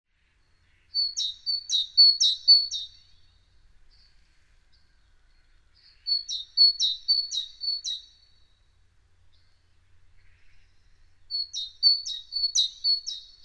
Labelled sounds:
Great Tit (Parus major)
- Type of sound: song
- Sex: male
- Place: Gmina Czosnów (near Czosnów), nowodworski, mazowieckie, Poland
- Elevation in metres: 80
- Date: 2018-03-08 10:00